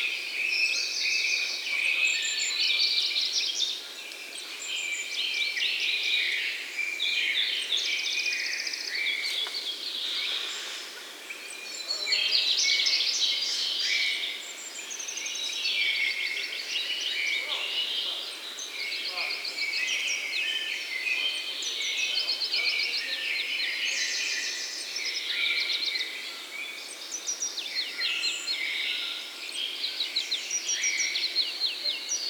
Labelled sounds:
Mugimaki Flycatcher (Ficedula mugimaki)
- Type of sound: song
- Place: Murino, Slyudyansky District, Irkutskaya oblast', Russian Federation
- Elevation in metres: 460
- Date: 2019-06-19 14:00